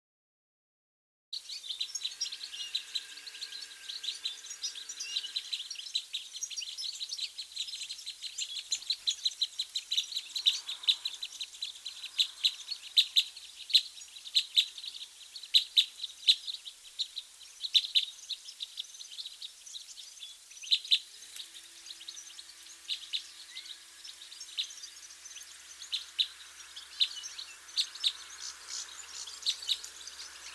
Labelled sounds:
Red Crossbill (Loxia curvirostra)